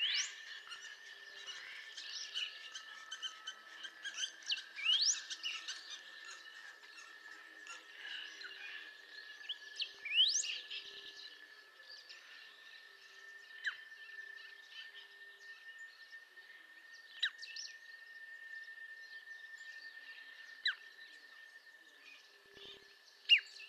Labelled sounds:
Bolivian Blackbird (Oreopsar bolivianus)